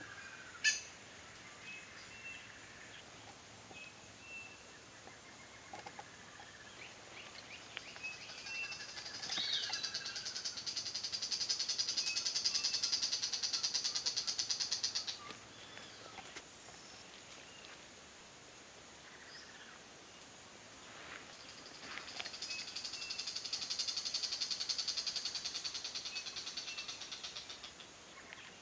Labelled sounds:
Little Cuckoo (Coccycua minuta)
- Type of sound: call
- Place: Foz do rio Sucupira, Porto Franco, Maranhão, Brazil
- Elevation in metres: 140
- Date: 2022-12-06 9:55